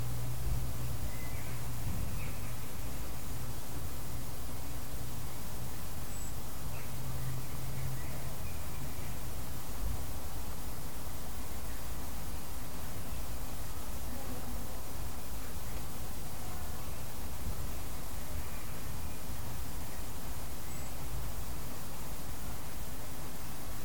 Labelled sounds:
Common Blackbird (Turdus merula)
- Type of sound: call
- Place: Amersfoort, Graaf Janlaan, Utrecht, Netherlands
- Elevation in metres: 10
- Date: 2019-03-19 16:00
- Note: Last year I have heard this call several times and I looked for the bird; it was a turdus merula, contact call?